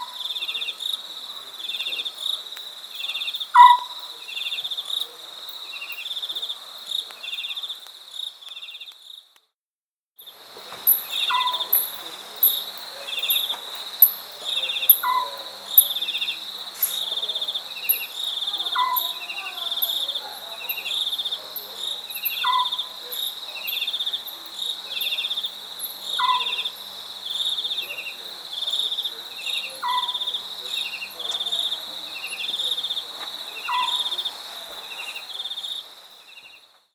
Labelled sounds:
African Scops Owl (Otus senegalensis)
- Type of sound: song